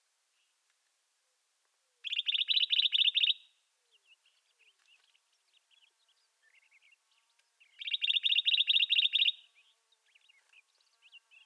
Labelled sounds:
Juniper Titmouse (Baeolophus ridgwayi)